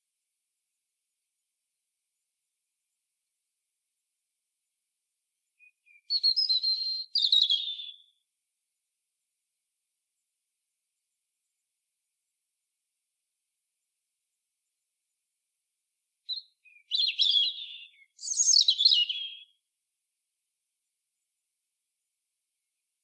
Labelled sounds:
European Robin (Erithacus rubecula)
- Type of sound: song